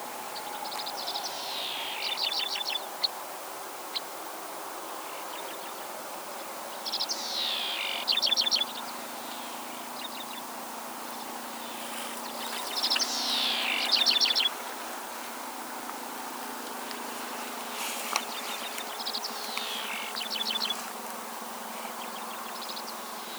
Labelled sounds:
Puna Pipit (Anthus brevirostris)